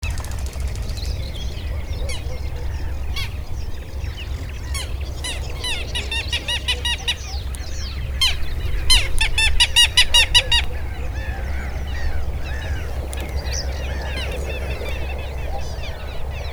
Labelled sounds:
Little Gull (Hydrocoloeus minutus)
- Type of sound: call, song
- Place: Poretskiy rayon, Chuvashia, Russian Federation
- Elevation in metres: 80
- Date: 2016-05-17 03:30